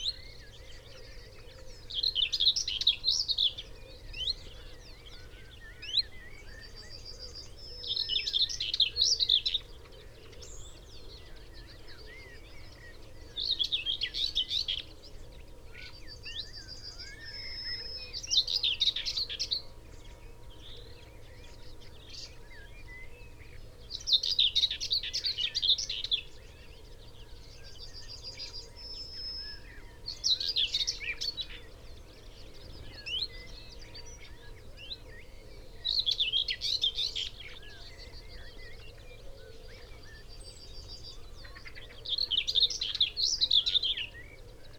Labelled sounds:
Common Chiffchaff (Phylloscopus collybita)
- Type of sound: call